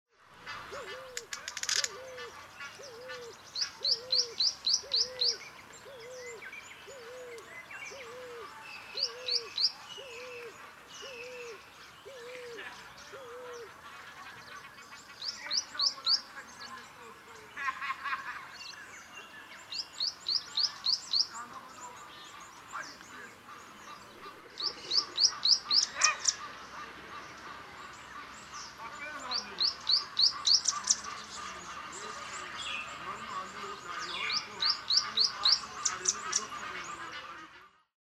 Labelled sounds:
Red-faced Cisticola (Cisticola erythrops)
- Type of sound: song
- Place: Lake Awassa, Ethiopia
- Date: 2015-12-18 8:00